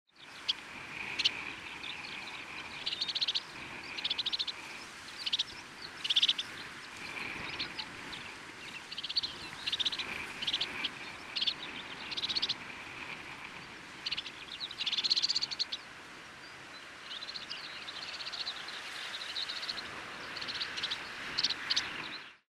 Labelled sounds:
Blanford's Snowfinch (Pyrgilauda blanfordi)
- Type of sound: call
- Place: Desert habitat around Chaka salt lake, Qinghai, China
- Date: 2019-07-09 15:30